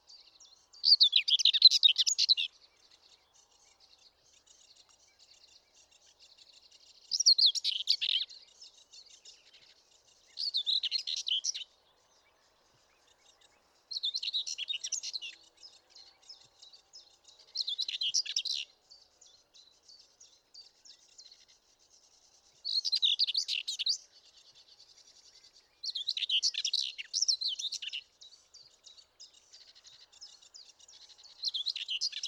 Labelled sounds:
Common Whitethroat (Curruca communis)
- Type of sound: song
- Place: Observatoire de la Réserve Naturelle de l'Estuaire de la Seine (near Gonfreville-l'Orcher), Seine-Maritime, Normandie, France
- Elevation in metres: 10
- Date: 2022-04-26 10:03